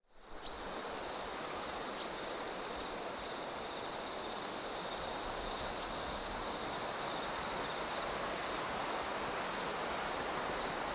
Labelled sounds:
Vaux's Swift (Chaetura vauxi)
- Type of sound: call
- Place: klictitat river near Columbia River. Altitude 152 m, United States
- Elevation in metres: 480
- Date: 1990-05-20 10:00
- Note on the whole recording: /Users/peterward/Desktop/Dynamic mic AKG (D202E1) with Uher 4400 tape deck.pdf River rapids in the background. I'm having trouble adjusting the location to the correct one, having initially entered a location that is incorrect. Should be 45 deg 49' 11.9" N and 121deg 07' 02" W. Elevation 152 m